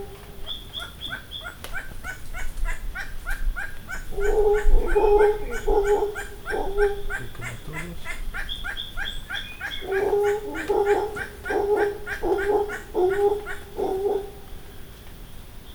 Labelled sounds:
Blue-throated Toucanet (Aulacorhynchus caeruleogularis)
- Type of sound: song
- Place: Cerro Chucanti, Darien Province, Panama
- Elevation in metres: 900
- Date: 2018-03-31 12:10